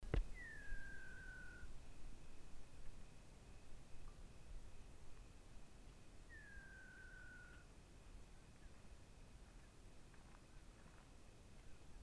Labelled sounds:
Montezuma Quail (Cyrtonyx montezumae)
- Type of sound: call
- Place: Warsaw Canyon-California Gulch, Santa Cruz, Arizona, United States
- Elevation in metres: 1100
- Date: 2016-05-10 19:00